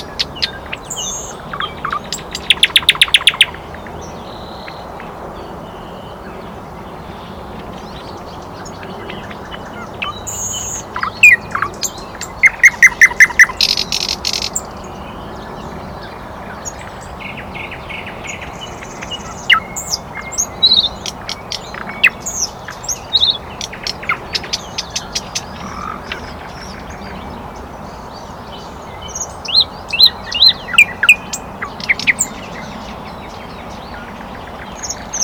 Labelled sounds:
Thrush Nightingale (Luscinia luscinia)
- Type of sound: song